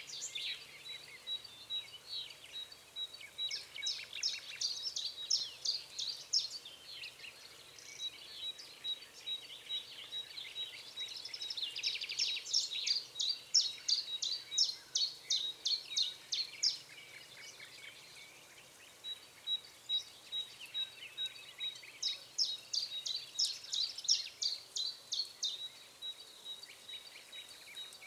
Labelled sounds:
Common Chiffchaff (Phylloscopus collybita)
- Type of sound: song